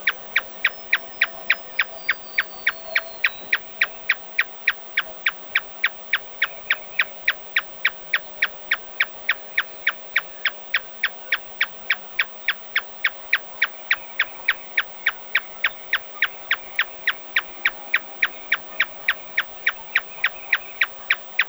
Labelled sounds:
Marsh Tapaculo (Scytalopus iraiensis)
- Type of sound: song